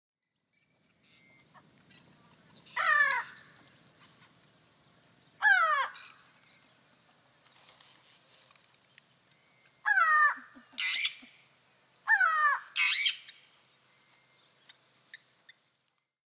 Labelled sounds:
Grey Go-away-bird (Crinifer concolor)
- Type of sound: call
- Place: Manyeleti Game Reserve, South Africa
- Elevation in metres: 360
- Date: 2023-08-30 08:30